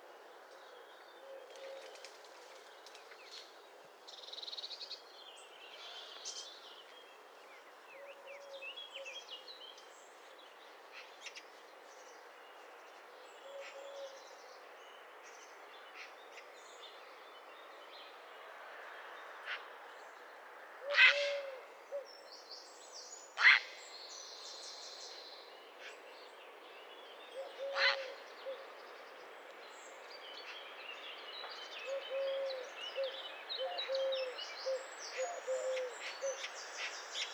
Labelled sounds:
Grey Heron (Ardea cinerea)
- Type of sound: flight call